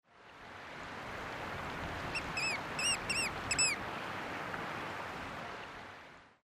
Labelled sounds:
Eurasian Oystercatcher (Haematopus ostralegus)
- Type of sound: call
- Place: Dawlish Warren National Nature Reserve, Devon, United Kingdom
- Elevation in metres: 0
- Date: 2016-07-31 18:30
- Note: habitat: beach